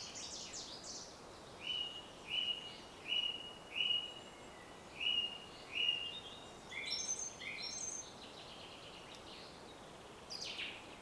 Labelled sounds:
Song Thrush (Turdus philomelos)
- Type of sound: song